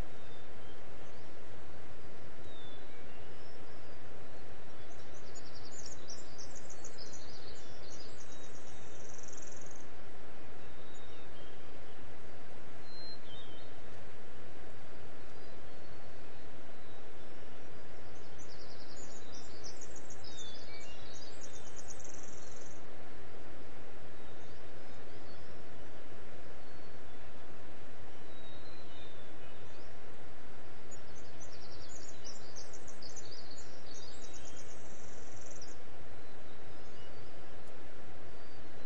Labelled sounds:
Pacific Wren (Troglodytes pacificus)
- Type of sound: song